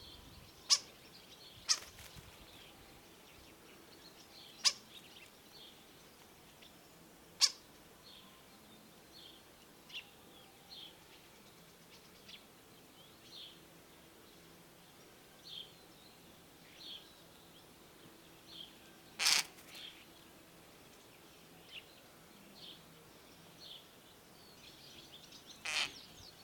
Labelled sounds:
Common Starling (Sturnus vulgaris)
- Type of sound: call
- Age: adult
- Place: Gmina Krzemieniewo (near Bojanice), leszczyński, Wielkopolskie, Poland
- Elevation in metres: 100
- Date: 2022-05-02 09:15
- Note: Small old orchard in a small village adjacent to large cowshed. Bird close to nestbox. Recorder Zoom H5+Sennheiser MKE600. No edit